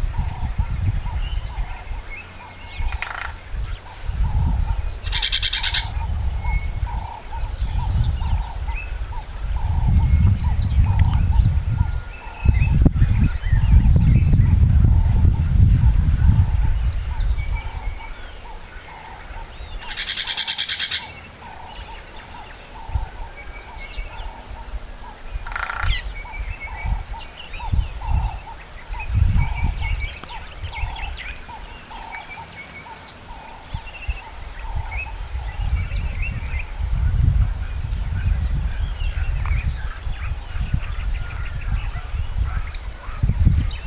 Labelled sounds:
Cardinal Woodpecker (Dendropicos fuscescens)